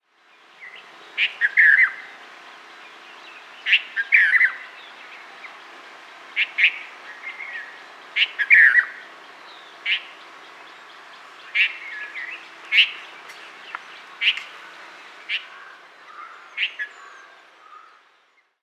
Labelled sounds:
Red-vented Bulbul (Pycnonotus cafer)
- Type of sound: call, song
- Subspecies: bengalensis
- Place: Park Villa Resort, Budhanilakantha, Kathmandu, Bagmati Province, Nepal
- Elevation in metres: 1400
- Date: 2023-03-29 17:43